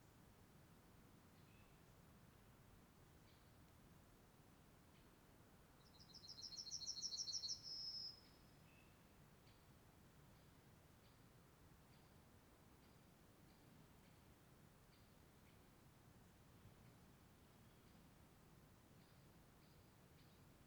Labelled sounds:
Yellowhammer (Emberiza citrinella)
- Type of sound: song